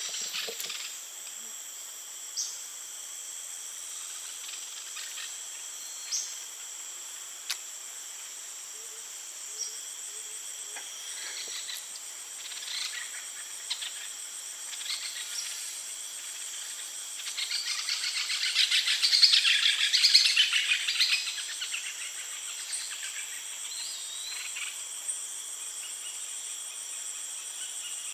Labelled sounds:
Yellow-billed Nunbird (Monasa flavirostris)
- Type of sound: call, song
- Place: Allpahuayo-Mishana Reserve, Loreto, Peru
- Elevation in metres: 130
- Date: 2015-12-22 12:30
- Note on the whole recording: Duet in response to playback from a pair perched about 25m up in dead branches at treetop at edge of clearing. Rattle calls given (0:32) as they flew to new perches, after which they gave a different chorus (0:49) from three birds. Some comments removed, shortening cut before 0:32